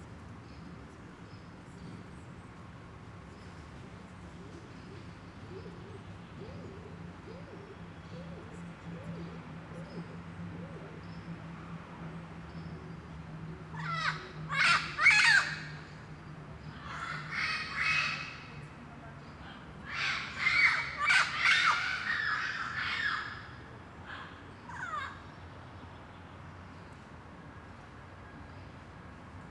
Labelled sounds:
Yellow-headed Amazon (Amazona oratrix)
- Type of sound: call